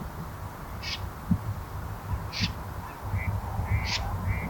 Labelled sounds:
Common Snipe (Gallinago gallinago)
- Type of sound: flight call
- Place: Tessenderlo, Limburg, Vlaanderen, Belgium
- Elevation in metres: 30
- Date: 2017-03-16 19:30